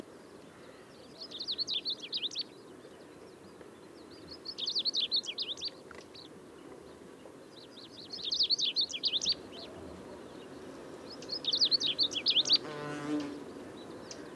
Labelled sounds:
Long-tailed Rosefinch (Carpodacus sibiricus)
- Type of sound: song
- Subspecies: sibiricus
- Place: Dzerzhinsk, Irkutsk District, Irkutskaya oblast', Russian Federation
- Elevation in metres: 440
- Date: 2008-06-20 12:05